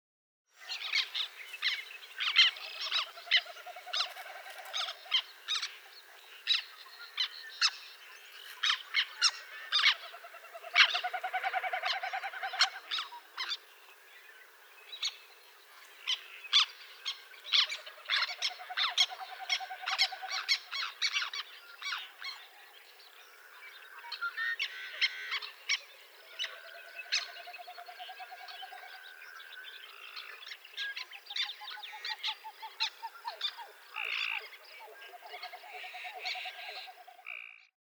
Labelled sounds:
Black Tern (Chlidonias niger)
- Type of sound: flight call
- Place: Pembina Trail State Natural Area, Polk County, Minnesota, United States
- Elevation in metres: 320
- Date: 2011-05-29 16:04
- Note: flying around marsh